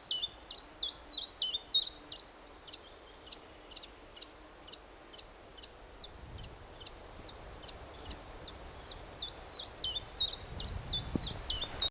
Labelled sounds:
Common Chiffchaff (Phylloscopus collybita)
- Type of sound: song